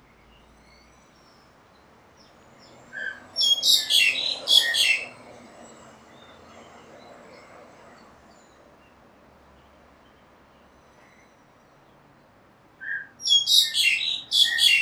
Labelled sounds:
Black-collared Starling (Gracupica nigricollis)
- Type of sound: song
- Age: adult
- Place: Bang Sue (near Bangkok), Bang Sue, กรุงเทพมหานคร, Thailand
- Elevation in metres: 0
- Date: 2023-12-18 14:08